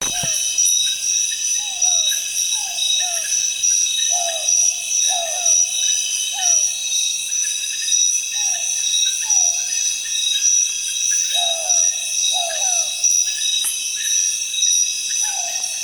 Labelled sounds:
Papuan Boobook (Ninox theomacha)
- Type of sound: song
- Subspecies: theomacha
- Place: Waigeo, Raja Ampat Islands, West Papua, Indonesia
- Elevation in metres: 750
- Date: 2017-10-29 19:00
- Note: Two birds responding them